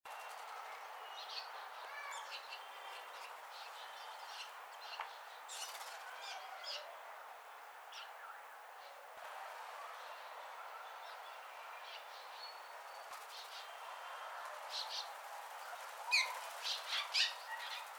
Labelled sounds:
Chestnut-collared Swallow (Petrochelidon rufocollaris)
- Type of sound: flight call, begging, adult flight calls
- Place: Lambayeque, Lambayeque dept., Peru
- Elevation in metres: 20
- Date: 2010-06-16 16:50